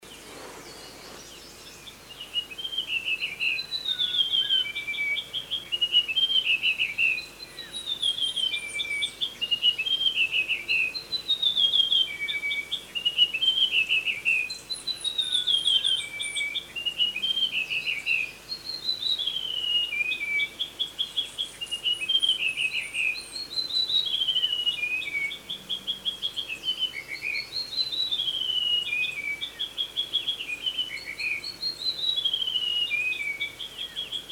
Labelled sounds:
Russet-crowned Warbler (Myiothlypis coronata)
- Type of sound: duet
- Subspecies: elata
- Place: Pichincha: Tandayapa ridge 3 km SSW Tandayapa, Ecuador
- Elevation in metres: 2250
- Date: 2004-06-27 06:30